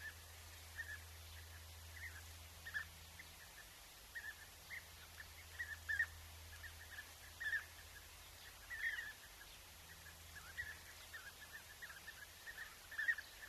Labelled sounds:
European Bee-eater (Merops apiaster)